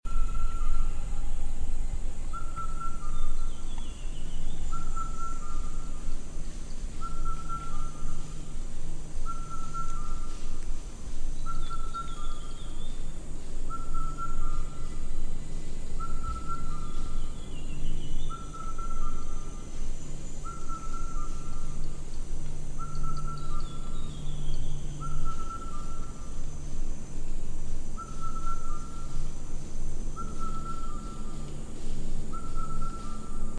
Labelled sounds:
Indian Cuckoo (Cuculus micropterus)
- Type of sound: song
- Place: Malaysia Forest Research Institute Malaysia FRIM, Malaysia
- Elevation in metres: 150
- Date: 2011-04-02 16:00